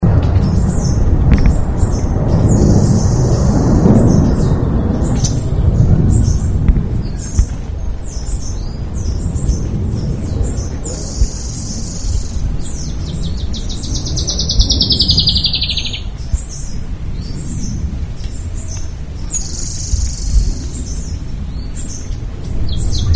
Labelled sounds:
White-sided Flowerpiercer (Diglossa albilatera)
- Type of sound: song
- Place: Parque Natural Chicaque, Colombia
- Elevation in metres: 2200
- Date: 2009-08-08 09:00